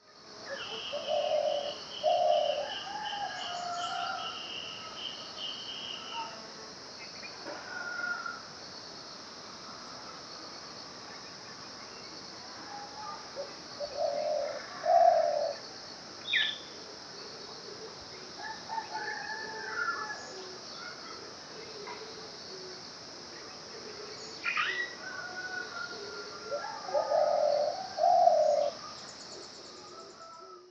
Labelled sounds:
Spotted Dove (Spilopelia chinensis)
- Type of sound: song
- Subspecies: suratensis
- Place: Gokarna Forest Resort, Kathmandu, Nepal
- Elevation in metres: 1400
- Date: 2023-10-08 06:30